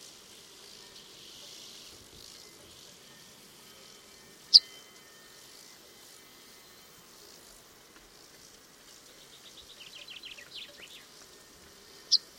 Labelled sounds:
Yellowhammer (Emberiza citrinella)
- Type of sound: call